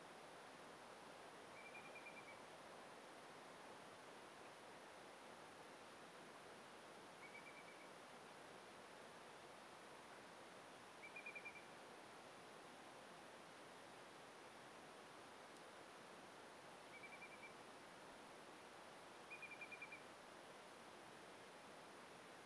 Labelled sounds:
Eurasian Whimbrel (Numenius phaeopus)
- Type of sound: nocturnal flight call
- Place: Merville-Franceville-Plage, Calvados, Normandie, France
- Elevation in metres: 10
- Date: 2020-04-19 04:25
- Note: Courlis corlieu ? Numenius phaeopus ?